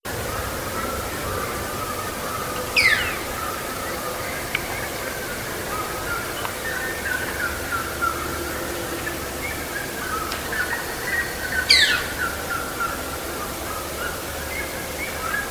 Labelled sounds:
Buff-throated Woodcreeper (Xiphorhynchus guttatus)
- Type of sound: call
- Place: Rosário Oeste, Mato Grosso, Brazil
- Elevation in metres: 200
- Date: 2013-08-05 08:00